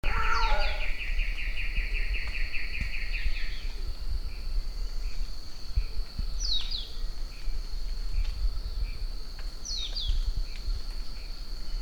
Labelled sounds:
Vogelkop Bowerbird (Amblyornis inornata)
- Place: FakFak Mountains, Papua, Indonesia
- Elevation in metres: 1300
- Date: 2009-06-27